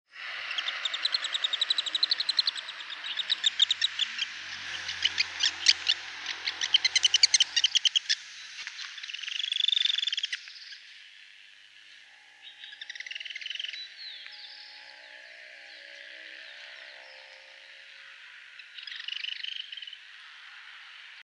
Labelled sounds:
Buff-breasted Earthcreeper (Upucerthia validirostris)
- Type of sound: call
- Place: El Infiernillo pass north of Tafi del Valle, Tucuman, Argentina
- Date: 2013-10-12 10:00